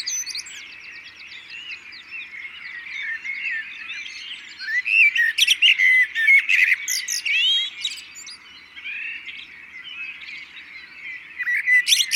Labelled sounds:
Common Blackbird (Turdus merula)
- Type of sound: song